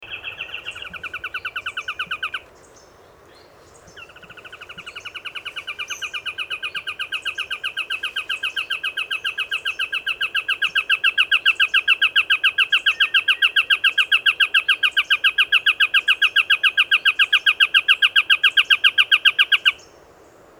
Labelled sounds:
Narino Tapaculo (Scytalopus vicinior)
- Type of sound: song
- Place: Tandayapa Bird Lodge, Pichincha, Ecuador
- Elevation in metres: 1750
- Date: 2010-07-08 07:30